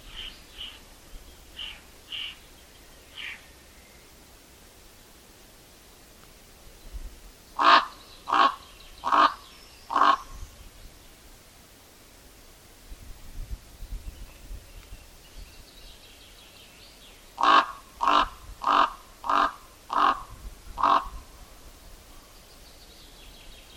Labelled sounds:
Northern Raven (Corvus corax)
- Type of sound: call